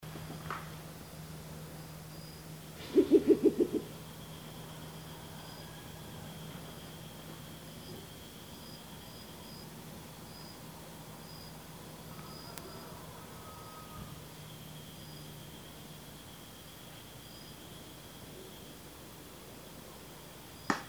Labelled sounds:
Spectacled Owl (Pulsatrix perspicillata)
- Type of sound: song
- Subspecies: chapmani
- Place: Loja: 'Reserva Jorupe' ca. 4 km E Macará, Ecuador
- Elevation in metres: 650
- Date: 2013-03-23 05:30